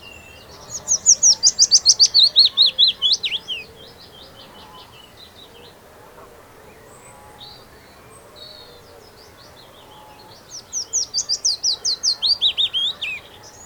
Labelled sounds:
Willow Warbler (Phylloscopus trochilus)
- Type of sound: song
- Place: Whixall, Shropshire, England, United Kingdom
- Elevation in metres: 90
- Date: 2022-04-14 07:00